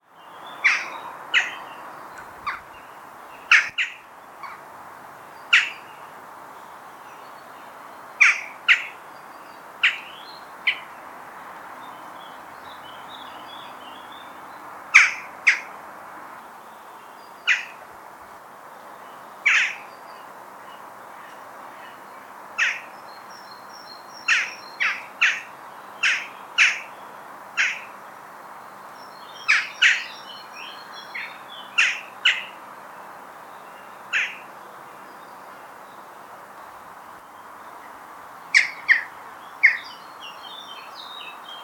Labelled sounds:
Western Jackdaw (Coloeus monedula)
- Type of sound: call, flight call
- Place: Oensingen, Gäu, Solothurn, Switzerland
- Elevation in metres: 650
- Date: 2016-05-08 08:57